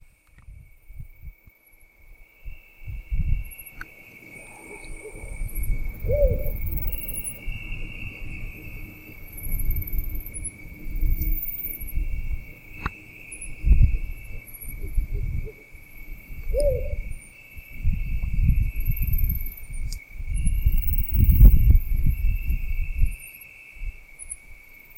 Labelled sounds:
Rufous-banded Owl (Strix albitarsis)
- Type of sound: call
- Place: Trail in front of Abra Patricia Owlet Lodge, Provincia de Bongará, Amazonas, Peru
- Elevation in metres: 2300
- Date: 2019-07-21 20:30
- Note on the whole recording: Responded to Playback. Couldn't see the bird because of the thick mist. Filtered to reduce noise